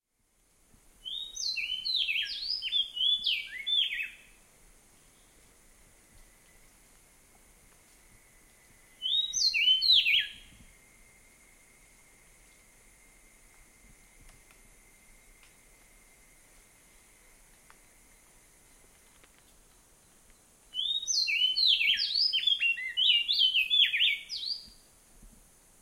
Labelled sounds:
Spot-breasted Wren (Pheugopedius maculipectus)
- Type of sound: song
- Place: Estacion Biologica Las Guacamayas, Guatemala
- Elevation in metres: 60
- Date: 2018-07-29 11:30
- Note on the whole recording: Seen well whilst singing in good forest behind Biological Station